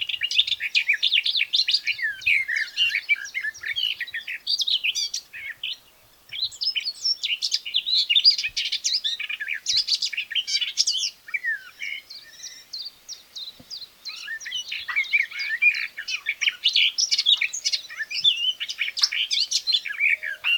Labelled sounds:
Garden Warbler (Sylvia borin)
- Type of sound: song